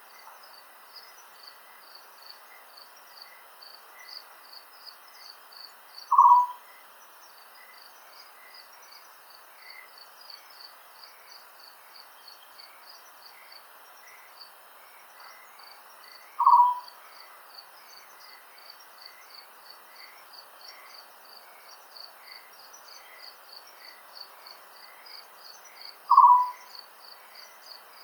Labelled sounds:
African Scops Owl (Otus senegalensis)
- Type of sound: song